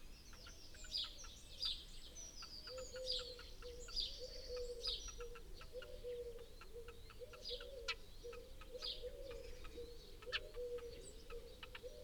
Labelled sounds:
Eurasian Tree Sparrow (Passer montanus)
- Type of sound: call